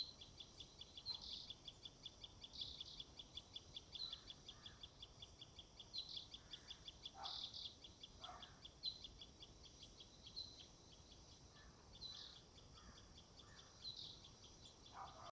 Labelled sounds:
Little Pied Flycatcher (Ficedula westermanni)
- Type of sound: song